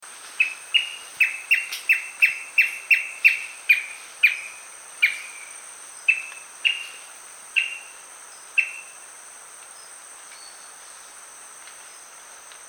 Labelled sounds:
Choco Sirystes (Sirystes albogriseus)
- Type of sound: call?
- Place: Cerro Pirre (lower), Panama
- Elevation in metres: 90
- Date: 2016-12-11